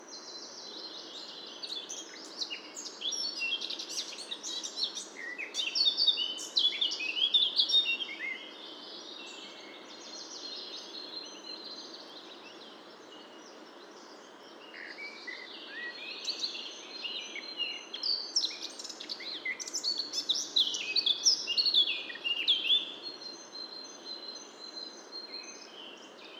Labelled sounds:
Eurasian Blackcap (Sylvia atricapilla)
- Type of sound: song
- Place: Baggböle, Umeå, Västerbottens län, Sweden
- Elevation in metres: 10
- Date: 2018-05-29 07:00